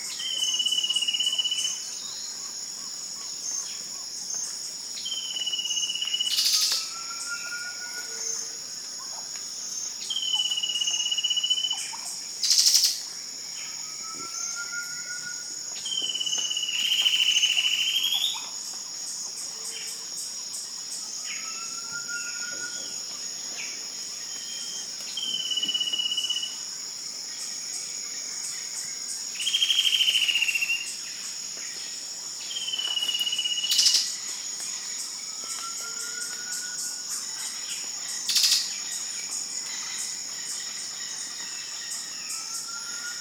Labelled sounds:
Red-billed Scythebill (Campylorhamphus trochilirostris)